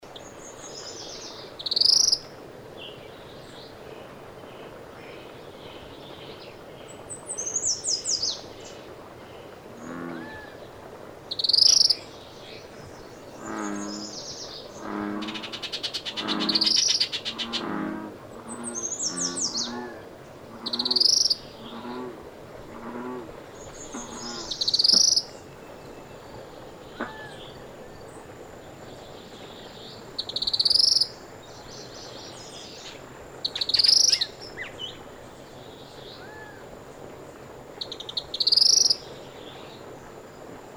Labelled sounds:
Tropical Kingbird (Tyrannus melancholicus)
- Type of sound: call
- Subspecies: satrapa
- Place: San Bernardino National Wildlife Refuge, Cochise County, Arizona, United States
- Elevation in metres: 1100
- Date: 2010-06-21 06:28